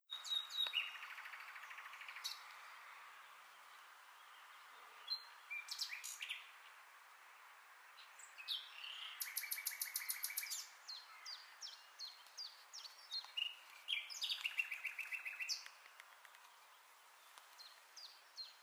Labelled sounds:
Common Nightingale (Luscinia megarhynchos)
- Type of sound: song
- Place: Beaucamps-Ligny, Nord, Hauts-de-France, France
- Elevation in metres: 40
- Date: 2014-05-17 10:00
- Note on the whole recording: recorded with iphone